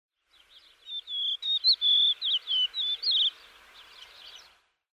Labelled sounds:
Crested Lark (Galerida cristata)
- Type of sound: song
- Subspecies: cristata
- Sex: male
- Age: adult
- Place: Gmina Witonia (near Witonia), Powiat łęczycki, Łódzkie, Poland
- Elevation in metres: 100
- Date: 2020-05-14 18:00